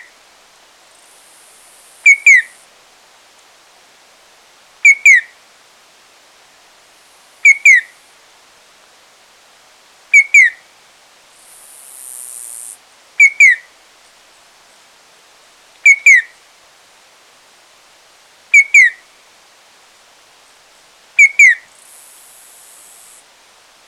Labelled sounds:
Bolivian Antpitta (Grallaria cochabambae)
- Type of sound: song